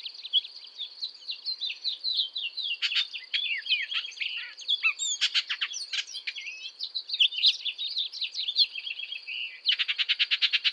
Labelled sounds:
Bullock's Oriole (Icterus bullockii)